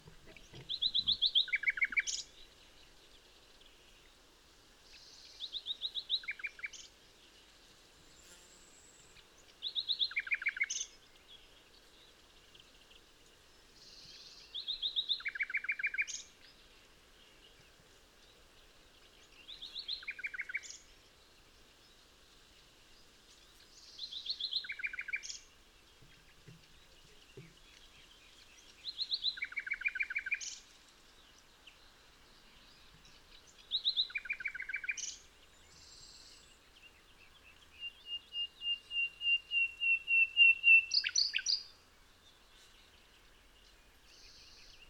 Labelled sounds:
Common Nightingale (Luscinia megarhynchos)
- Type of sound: song
- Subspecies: megarhynchos
- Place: Saint-Bauzille-de-Putois, Hérault, Occitanie, France
- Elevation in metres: 280
- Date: 2019-05-12 12:00